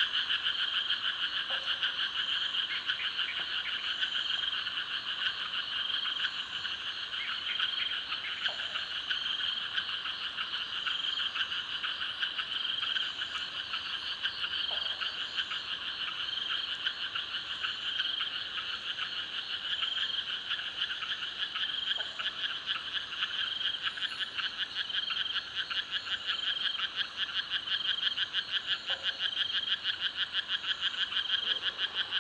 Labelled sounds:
Broad-palmed Frog (Litoria latopalmata)
- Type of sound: advertisement call